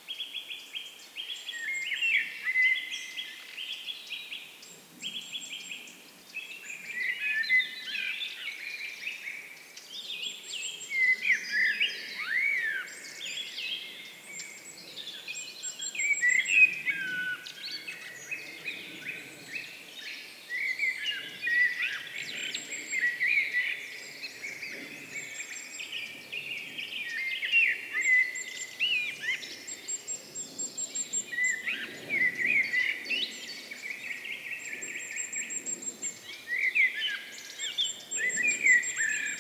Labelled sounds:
Common Blackbird (Turdus merula)
- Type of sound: song